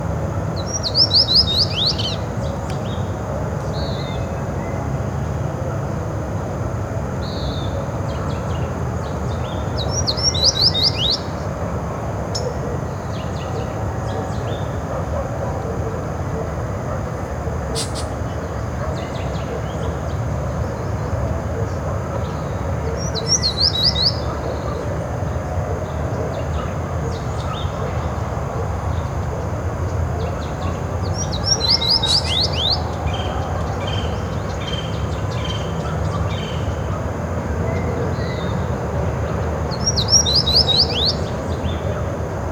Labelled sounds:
Cinnamon-rumped Seedeater (Sporophila torqueola)
- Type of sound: song
- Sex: male
- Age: juvenile
- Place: Parque Estatal Cerro Punhuato, Mexico
- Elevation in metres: 2200
- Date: 2012-07-20 10:30
- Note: Subtropical shrubland/Eucalyptus plantation. Immature male